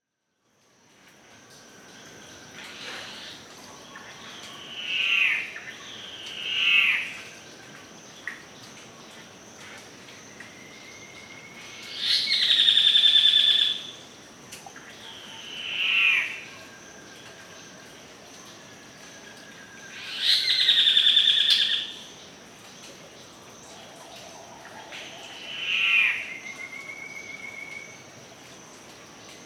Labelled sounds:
Shining Flycatcher (Myiagra alecto)
- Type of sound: call, song
- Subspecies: wardelli
- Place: Marrdja Boardwalk, Daintree National Park, Queensland, Australia
- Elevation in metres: 20
- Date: 2017-01-17 06:00